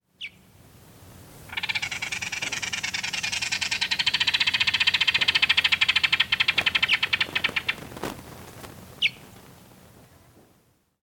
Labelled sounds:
Cactus Wren (Campylorhynchus brunneicapillus)
- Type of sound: call
- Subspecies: couesi
- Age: adult
- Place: Tucson Mountain Park, Pima County, Arizona, United States
- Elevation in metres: 750
- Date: 2022-09-24 08:20
- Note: Purple Martin fledgling, as well as some gunshots from a target range, can be heard in the background